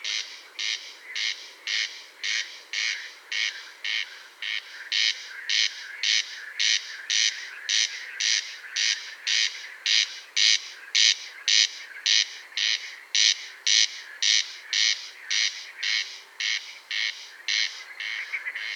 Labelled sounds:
Corn Crake (Crex crex)
- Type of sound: song